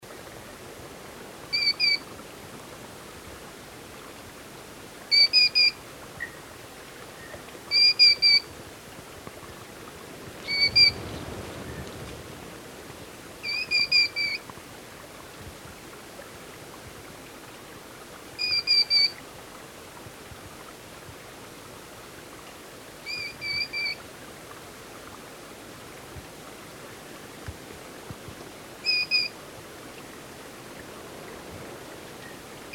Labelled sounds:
Paramillo Tapaculo (Scytalopus canus)
- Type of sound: call, song
- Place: Antioquia: Páramo de Frontino camp 1, Colombia
- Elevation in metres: 3500
- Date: 2004-08-07 8:00
- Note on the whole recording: Tape ref. B 288-305